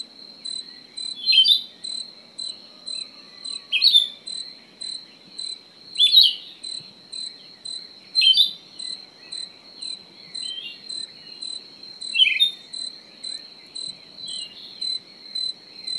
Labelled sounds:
Maranon Thrush (Turdus maranonicus)
- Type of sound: song